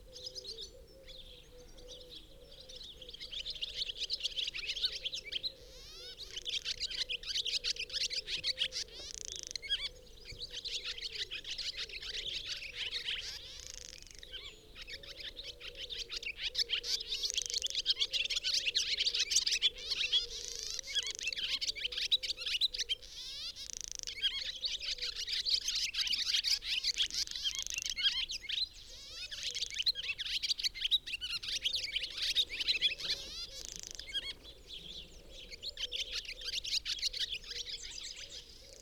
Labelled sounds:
Barn Swallow (Hirundo rustica)